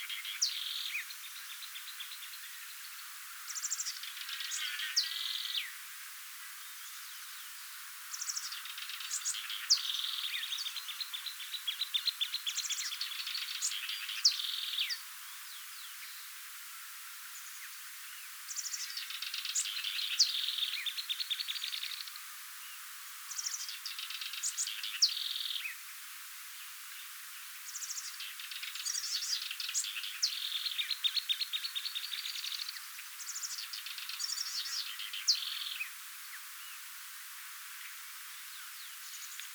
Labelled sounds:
House Wren (Troglodytes aedon)
- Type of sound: song